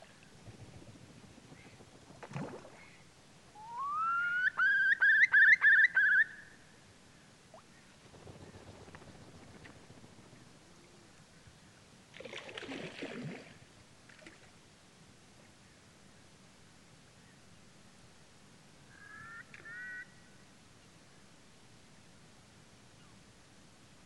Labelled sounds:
Eurasian Curlew (Numenius arquata)
- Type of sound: song
- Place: Barleycove, County Cork, Ireland
- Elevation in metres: 0
- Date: 2022-07-25 02:00